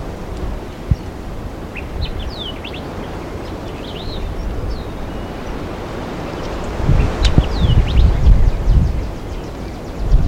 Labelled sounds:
White-eyed Vireo (Vireo griseus)
- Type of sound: song